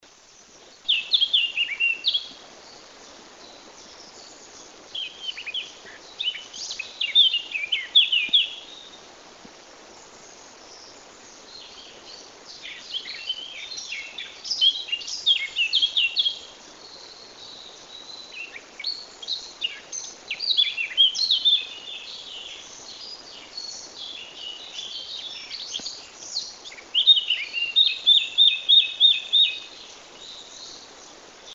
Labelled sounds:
Eurasian Blackcap (Sylvia atricapilla)
- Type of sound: song
- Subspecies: atricapilla
- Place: Domaine du Rey, Lignairolles, France
- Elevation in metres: 250
- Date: 2008-05-19